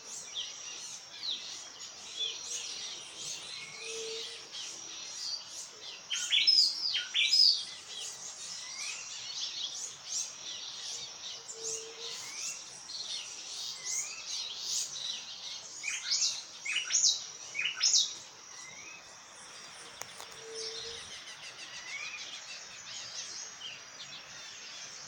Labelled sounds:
Bay Wren (Cantorchilus nigricapillus)
- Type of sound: song